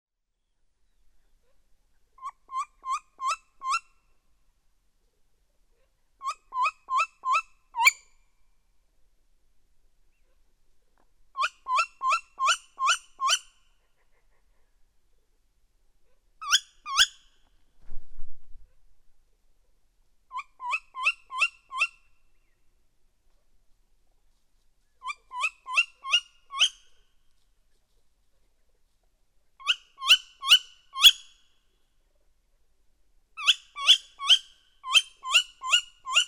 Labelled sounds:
Tawny Owl (Strix aluco)
- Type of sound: call
- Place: Akcja Siemianowka Bird Ringing Station (near Siemianowka), Podlaskie Voivodeship, Poland
- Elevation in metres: 150
- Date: 2020-10-04 23:30
- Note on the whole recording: Recorded with Wildlife Acoustics SM4. Recorded in willow shrubs between forest and wetland